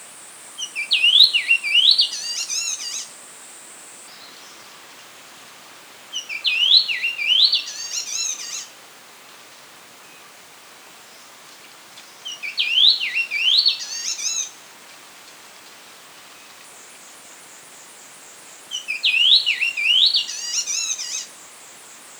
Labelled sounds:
Yunnan Fulvetta (Alcippe fratercula)
- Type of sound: song
- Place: Chiang Mai, Amphoe Mueang Chiang Mai, Chang Wat Chiang Mai, Thailand
- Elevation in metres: 1100
- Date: 1983-02-03 13:30
- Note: Single bird in evergreen forest